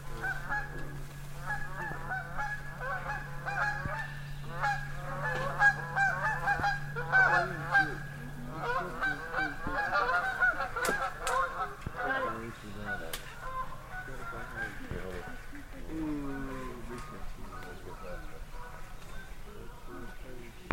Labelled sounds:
Canada Goose (Branta canadensis)
- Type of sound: flight call
- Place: Ten Mile River Scout Reservation, Narrowsburg, Tusten, New York, United States
- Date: 2013-05-18 7:10
- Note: Small flock